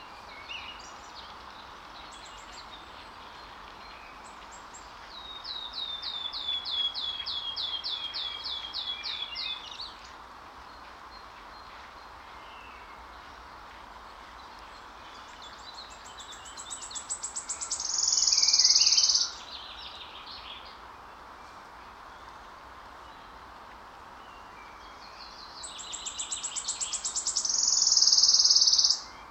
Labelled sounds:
Wood Warbler (Phylloscopus sibilatrix)
- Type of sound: song